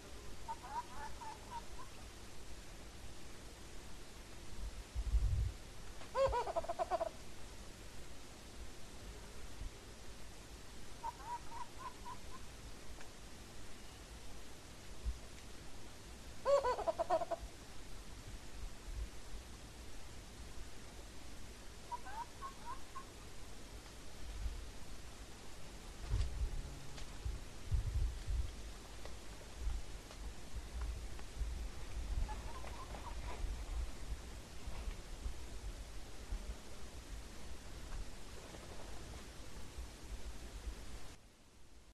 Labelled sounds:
Jocotoco Antpitta (Grallaria ridgelyi)